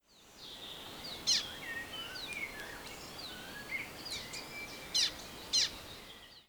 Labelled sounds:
Common Waxbill (Estrilda astrild)
- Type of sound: call
- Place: Azores, Portugal
- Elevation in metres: 460
- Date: 2015-07-05 09:30